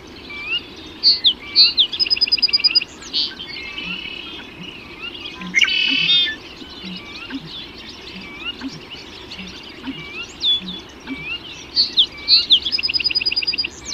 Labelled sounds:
Song Sparrow (Melospiza melodia)
- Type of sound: song